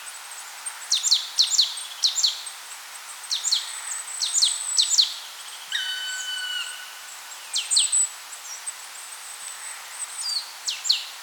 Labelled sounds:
Marsh Tit (Poecile palustris)
- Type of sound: call
- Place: Gmina Turawa (near Zawada), województwo opolskie, Poland
- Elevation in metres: 170
- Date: 2022-01-23 13:30